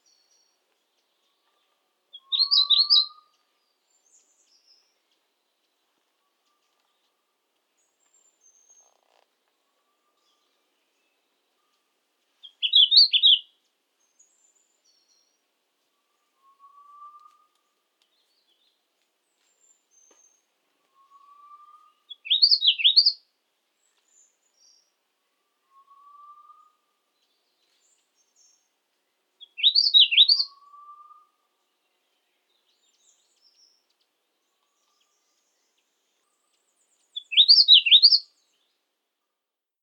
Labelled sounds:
Whistler's Warbler (Phylloscopus whistleri)
- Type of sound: call